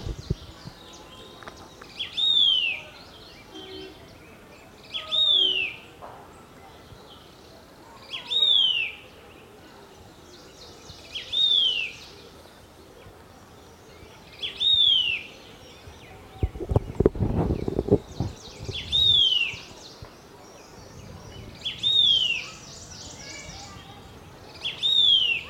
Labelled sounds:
Streaked Laughingthrush (Trochalopteron lineatum)